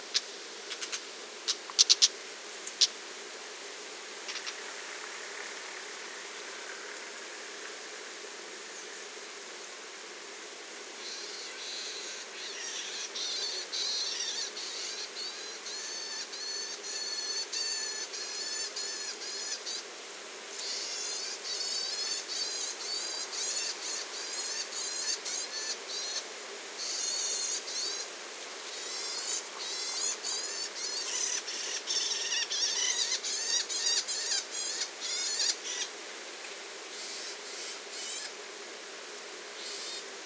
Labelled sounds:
Woodchat Shrike (Lanius senator)
- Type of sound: begging call, call
- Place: Larochemillay, Nièvre, Bourgogne-Franche-Comté, France
- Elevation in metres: 300
- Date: 2012-08-12 16:30